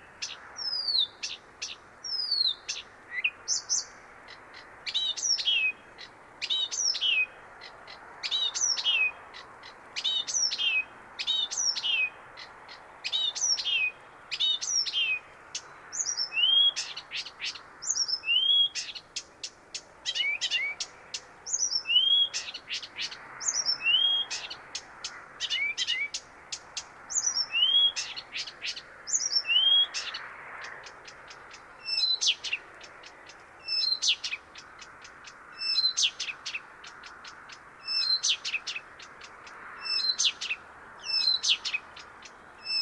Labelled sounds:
Blyth's Reed Warbler (Acrocephalus dumetorum)